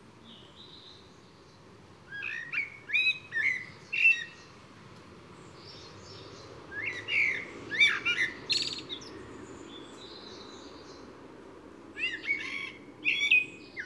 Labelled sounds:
Common Blackbird (Turdus merula)
- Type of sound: song